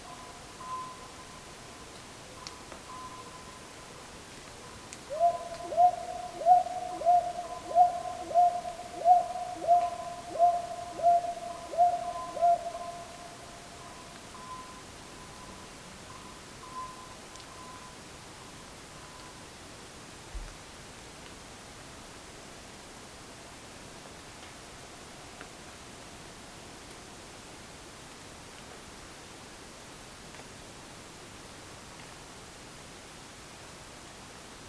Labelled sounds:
Northern Boobook (Ninox japonica)
- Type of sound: song